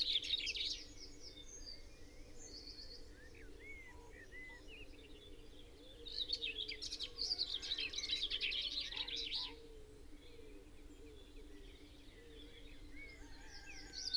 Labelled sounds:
Common Whitethroat (Curruca communis)